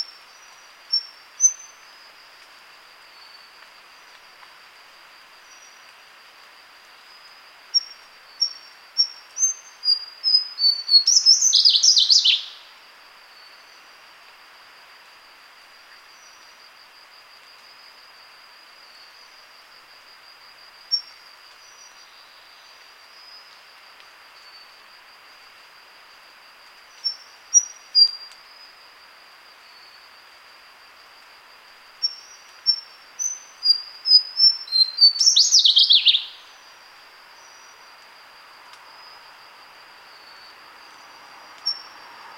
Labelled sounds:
Slaty-bellied Tesia (Tesia olivea)
- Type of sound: song